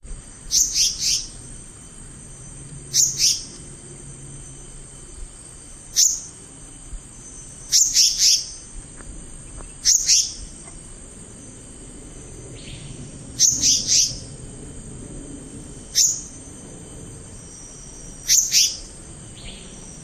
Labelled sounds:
Black-naped Monarch (Hypothymis azurea)
- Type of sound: call
- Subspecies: prophata
- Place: Malaysia Panti Bird Sanctuary, Johor, Malaysia
- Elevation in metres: 65
- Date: 2011-07-17